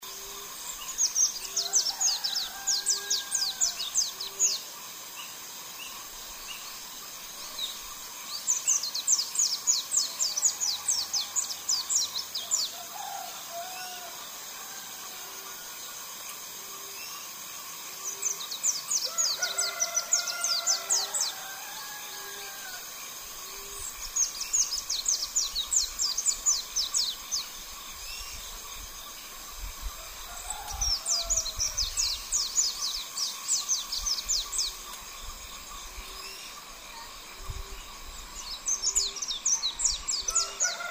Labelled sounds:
Lowland White-eye (Zosterops meyeni)
- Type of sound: song
- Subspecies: batanis
- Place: Lanyu Township, Taitung County, Taiwan Province, Taiwan
- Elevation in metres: 80
- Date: 2015-04-12 05:36